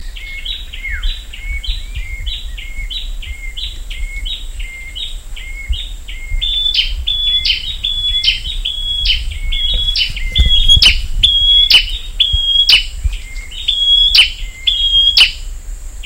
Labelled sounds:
Olive-backed Tailorbird (Orthotomus sepium)
- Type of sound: song
- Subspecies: sepium
- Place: Rawa Danau, Padarincang, Serang, Banten, Indonesia
- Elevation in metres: 90
- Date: 1988-09-22 10:18